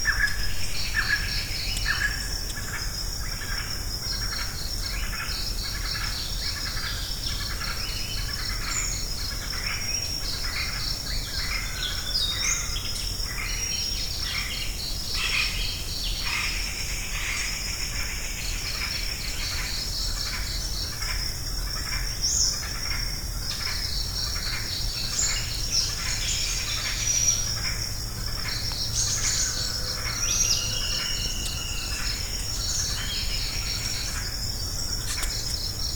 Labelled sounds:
Red Spurfowl (Galloperdix spadicea)
- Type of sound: call
- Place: Nilambur, Malappuram, Kerala, India
- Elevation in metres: 30
- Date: 2015-12-10 06:27